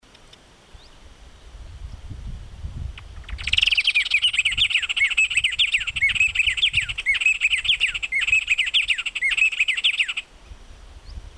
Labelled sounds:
White-rumped Tanager (Cypsnagra hirundinacea)
- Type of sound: song
- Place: Patrocínio, Minas Gerais State, Brazil
- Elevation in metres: 1185
- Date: 2010-05-26 08:00